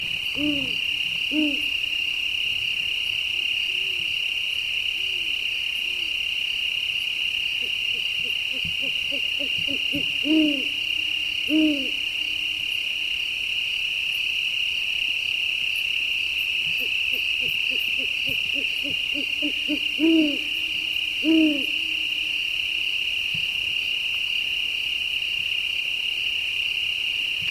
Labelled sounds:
Great Horned Owl (Bubo virginianus)
- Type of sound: call
- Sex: male
- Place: Windy Gap, San Gabriel Mountains, Los Angeles County, California, United States
- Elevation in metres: 1600
- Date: 2015-09-30 22:36
- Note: Recorded in a semi-open area that burned extensively in 2009. Equipment: Olympus LS-10S, a Telinga 22 inch dish, and a Sennheiser ME62 microphone. Modifications to the file: cropped